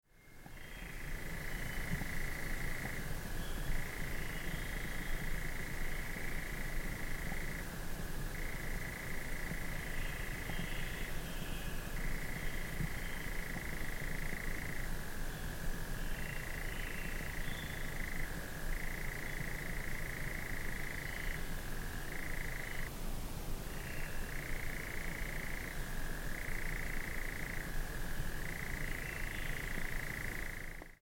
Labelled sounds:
European Nightjar (Caprimulgus europaeus)
- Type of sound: song
- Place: Borgholm, Kalmar län, Sweden
- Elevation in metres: 100
- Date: 2015-06-06 02:30